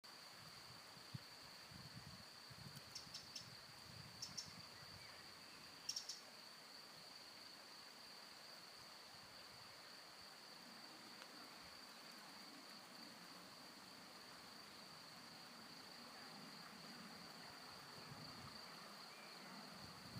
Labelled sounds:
Eurasian Wren (Troglodytes troglodytes)
- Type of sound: alarm call, call
- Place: Rezzoaglio (near Ventarola), Città Metropolitana di Genova, Liguria, Italy
- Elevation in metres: 850
- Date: 2016-05-08 16:00